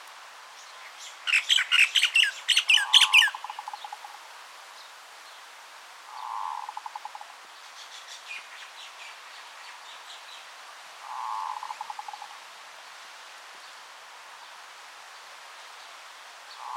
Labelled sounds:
Zebra Dove (Geopelia striata)